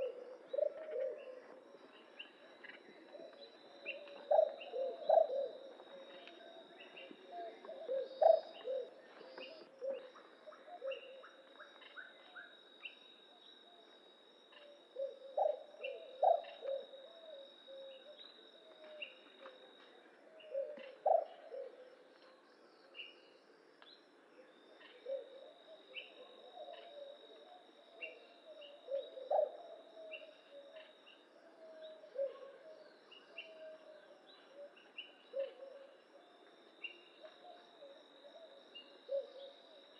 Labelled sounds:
Russet-crowned Motmot (Momotus mexicanus)
- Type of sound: call